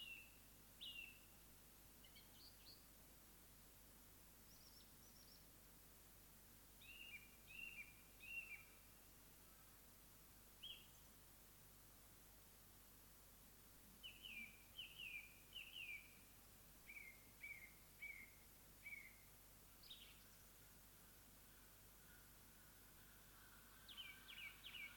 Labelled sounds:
Song Thrush (Turdus philomelos)
- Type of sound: song